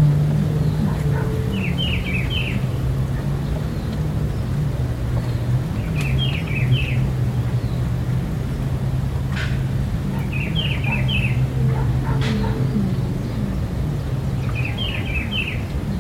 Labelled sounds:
Rufous-browed Peppershrike (Cyclarhis gujanensis)
- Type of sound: song